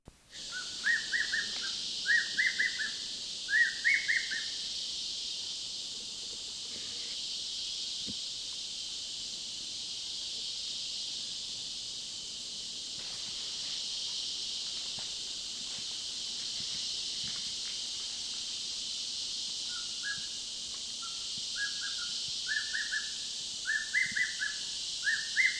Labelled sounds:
Ornate Hawk-Eagle (Spizaetus ornatus)
- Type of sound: call
- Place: Chocó, Bahía Solano, PNN Ensenada de Utría, a ridge above Morro negro, Colombia
- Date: 1991-02-07